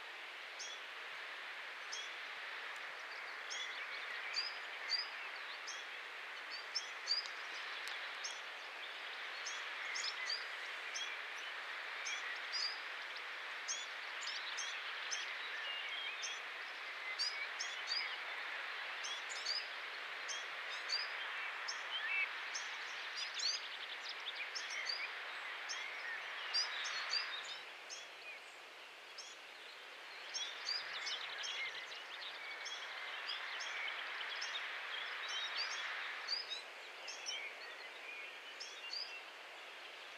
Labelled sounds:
Citril Finch (Carduelis citrinella)
- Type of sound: call